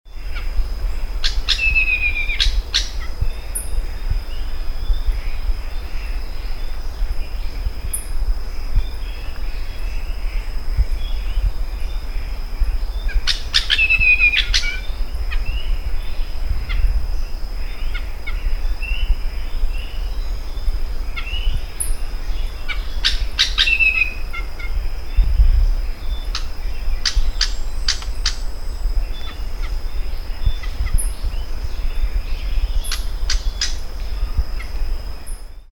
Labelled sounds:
Red-crowned Ant Tanager (Habia rubica)
- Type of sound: Song?
- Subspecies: peruviana
- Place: Above Cirialo, Cusco, Peru
- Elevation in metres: 750
- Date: 2009-03-12 8:15
- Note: Pair after playback